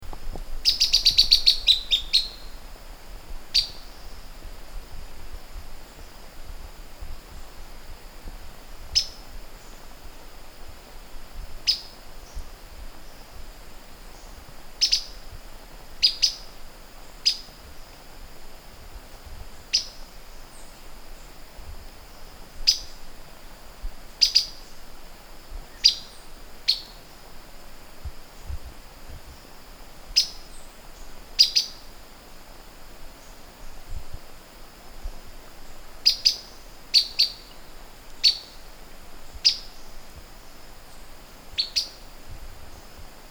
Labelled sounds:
Rufous-breasted Leaftosser (Sclerurus scansor)
- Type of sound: call, song
- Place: Monte Alegre, Telêmaco Borba, Paraná, Brazil
- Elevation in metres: 850
- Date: 2012-03-24 16:00
- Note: FNJV 29470 - Casa da Floresta